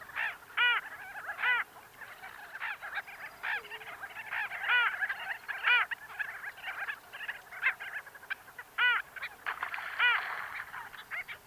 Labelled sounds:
Gull-billed Tern (Gelochelidon nilotica)
- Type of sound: flight call